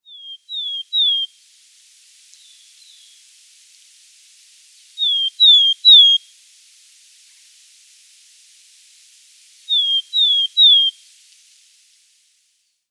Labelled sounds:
Willow Tit (Poecile montanus)
- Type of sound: song
- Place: Tromsdalen, Verdal, Nord-Trøndelag, Norway
- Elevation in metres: 260
- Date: 2016-02-09 13:00